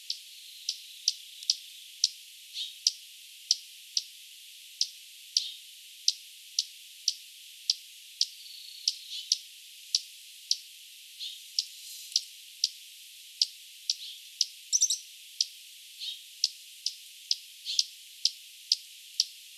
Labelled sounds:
Patagonian Sierra Finch (Phrygilus patagonicus)